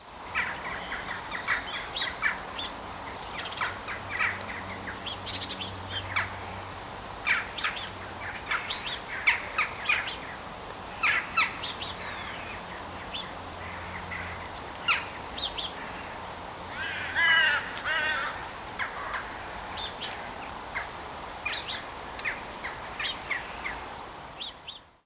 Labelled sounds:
Western Jackdaw (Coloeus monedula)
- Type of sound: call
- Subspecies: spermologus
- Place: Malvern, Worcestershire, England, United Kingdom
- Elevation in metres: 60
- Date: 2013-12-26 10:30